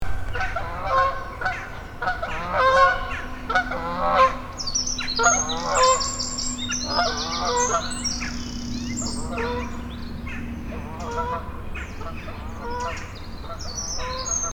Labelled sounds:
Canada Goose (Branta canadensis)
- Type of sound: call
- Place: Panbos, Katwijk, Zuid-Holland, Netherlands
- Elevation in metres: 0
- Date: 2009-03-16
- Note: Two birds of one of the larger races that have become a free flying population in Holland. flying overhead